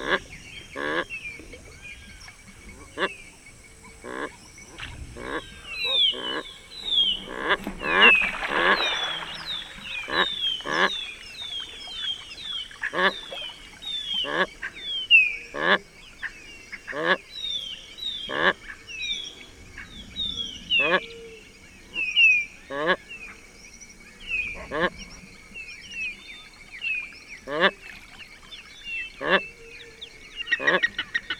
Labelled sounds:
Orinoco Goose (Neochen jubata)
- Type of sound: call